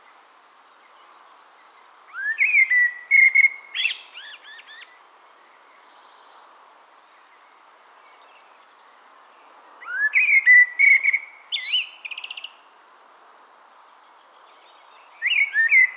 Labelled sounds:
Common Blackbird (Turdus merula)
- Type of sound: song